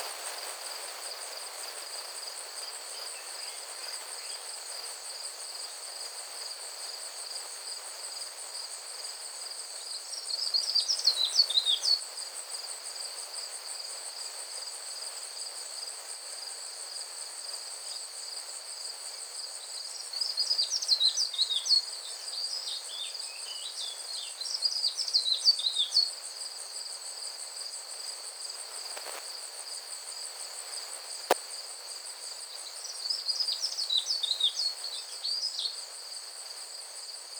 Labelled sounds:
Green Crombec (Sylvietta virens)
- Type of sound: song